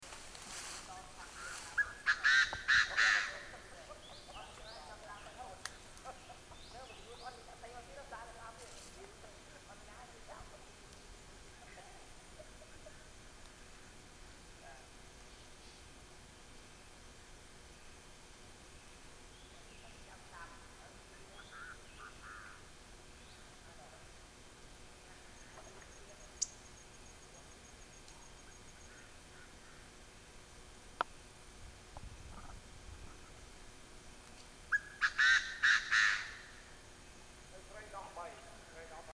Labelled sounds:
Chinese Francolin (Francolinus pintadeanus)
- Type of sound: song
- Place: Andong Bor Community Forest, Oddar Meanchey Province, Cambodia
- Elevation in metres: 65
- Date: 2010-11-08 18:45